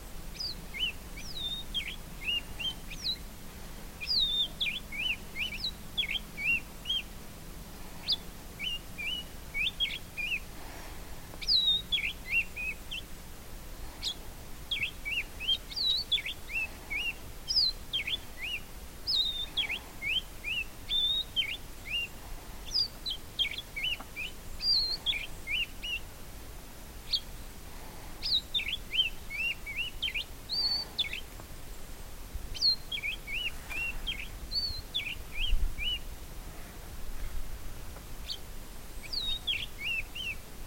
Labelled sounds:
White-browed Scrub Robin (Cercotrichas leucophrys)
- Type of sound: song
- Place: Graaff-Reinet, Western District, Eastern Cape, South Africa
- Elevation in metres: 950
- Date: 2017-05-19 09:00